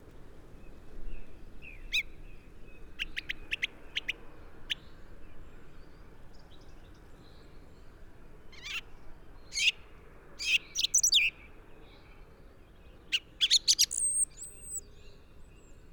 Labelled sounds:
Song Thrush (Turdus philomelos)